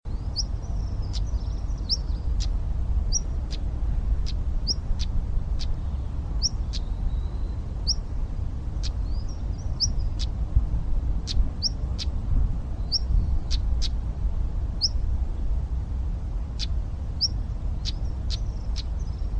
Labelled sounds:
European Stonechat (Saxicola rubicola)
- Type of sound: call
- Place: São Victor (near Braga), Braga, Braga, Portugal
- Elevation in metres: 220
- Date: 2018-05-08 08:30